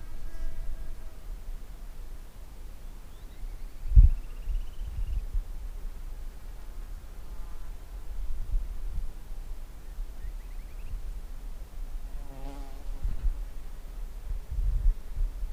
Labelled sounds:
White-chinned Thistletail (Asthenes fuliginosa)
- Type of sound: song